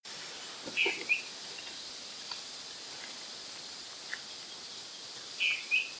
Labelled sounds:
Dwarf Tyrant-Manakin (Tyranneutes stolzmanni)
- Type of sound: song
- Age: adult
- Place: Sinop, Mato Grosso, Estrada Clotilde, Brazil
- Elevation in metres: 380
- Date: 2022-09-17 10:18
- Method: in the hand